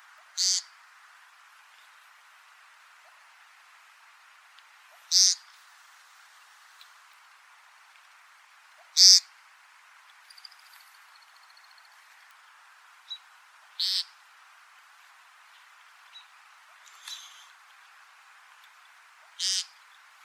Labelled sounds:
American Woodcock (Scolopax minor)
- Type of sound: alarm call, call, song
- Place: Madison, Dane County, Wisconsin, United States
- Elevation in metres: 260
- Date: 2018-04-29 21:30